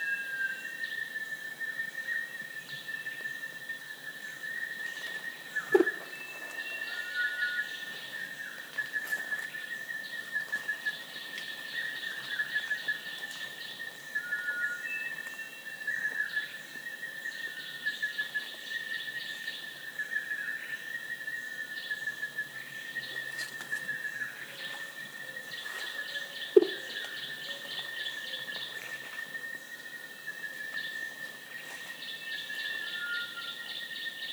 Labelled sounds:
Green-breasted Pitta (Pitta reichenowi)
- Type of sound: flight call